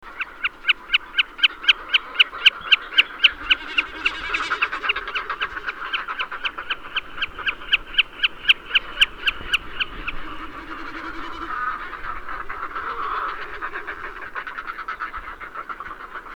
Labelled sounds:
Common Snipe (Gallinago gallinago)
- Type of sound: song
- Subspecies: faeroeensis
- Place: Northeast, Iceland
- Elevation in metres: 60
- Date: 1996-06-07